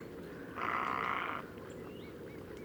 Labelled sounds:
Little Egret (Egretta garzetta)
- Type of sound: call
- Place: Wheldrake Ings NR, York, England, United Kingdom
- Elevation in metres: 10
- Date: 2021-08-03 05:00